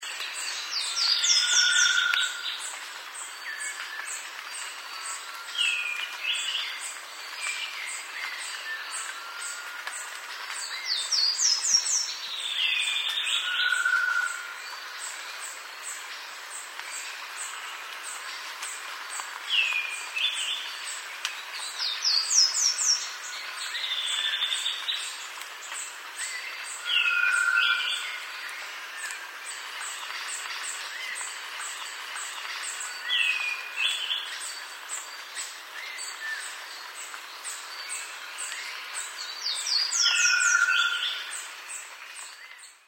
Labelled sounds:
Solitary Tinamou (Tinamus solitarius)
- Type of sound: song
- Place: Parque do Zizo, Sao Paulo state, Brazil
- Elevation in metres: 700
- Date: 2006-11-10 05:37